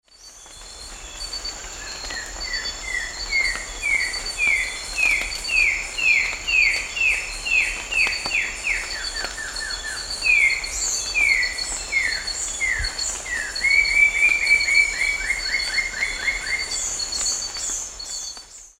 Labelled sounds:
Lemon-spectacled Tanager (Chlorothraupis olivacea)
- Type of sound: dawn song
- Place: Esmeraldas: Playa de Oro, village and vicinity, Río Santiago, Ecuador
- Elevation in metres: 70
- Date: 1997-06-04